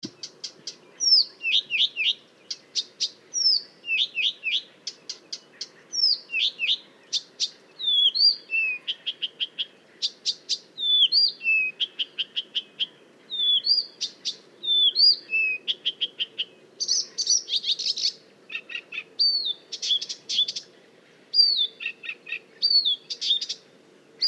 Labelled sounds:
Blyth's Reed Warbler (Acrocephalus dumetorum)
- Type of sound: song
- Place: Borka, Hudiksvall County, Gävleborgs län, Sweden
- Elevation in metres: 0
- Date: 2021-06-16 01:06
- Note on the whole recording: Three Blyth's Reed Warbler singing withing 150 meters from eachother. Telinga Pro X + Zoom H1n